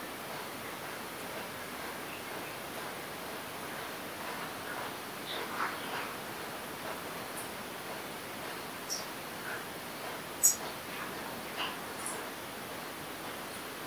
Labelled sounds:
Black-crowned Night Heron (Nycticorax nycticorax)
- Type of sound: flight call